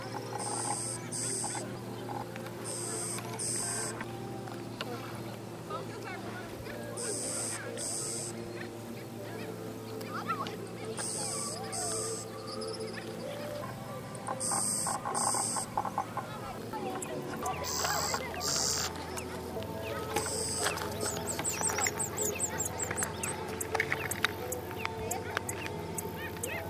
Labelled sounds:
Yellow-browed Sparrow (Ammodramus aurifrons)
- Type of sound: call, song
- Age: adult
- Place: Condomínio Mansões do Araguaia - Nova Crixás, Goiás, Brazil
- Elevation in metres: 240
- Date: 2023-10-13 18:15
- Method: in the hand